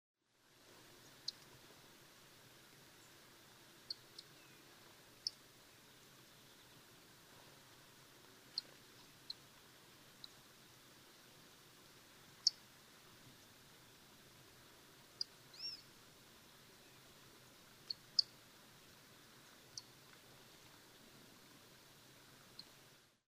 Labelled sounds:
Andean Tit-Spinetail (Leptasthenura andicola)
- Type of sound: call
- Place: PNN Sumapáz, laguna de Chisacá, Colombia
- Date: 2021-11-26 10:00